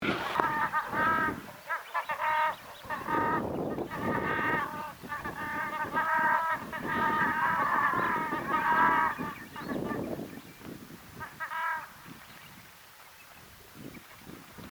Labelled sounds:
Upland Goose (Chloephaga picta)
- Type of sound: call
- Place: Laguna LA5, Meseta Lago Buenos Aires, Santa Cruz, Argentina
- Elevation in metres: 1400
- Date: 2018-02-22 13:00
- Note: Huge flock of a few hundred birds about 200ft away, flushed